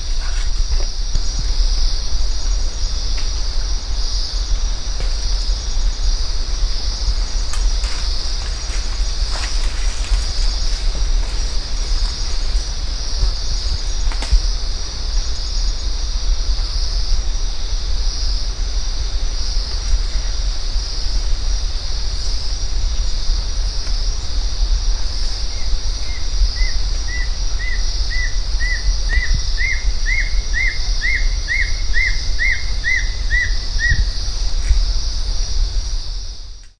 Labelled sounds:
Rusty-breasted Nunlet (Nonnula rubecula)
- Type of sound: Song